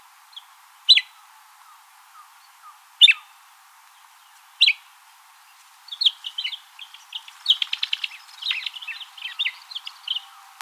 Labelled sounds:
Grey Silky-flycatcher (Ptiliogonys cinereus)
- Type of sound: call
- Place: Barranca Rancho Liebre, Sinaloa, Mexico
- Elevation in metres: 3000
- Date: 2005-03-22 10:30
- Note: A couple of notes given by one of a small perched flock, followed by a multi-bird twitter just before the flock took to the air